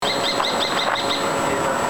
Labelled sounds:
Crimson-breasted Woodpecker (Dryobates cathpharius)
- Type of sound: call
- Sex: female
- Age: adult
- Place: Matupi (near Pangtui), Mindat, Chin State, Myanmar
- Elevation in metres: 750
- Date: 2017-03-30 12:30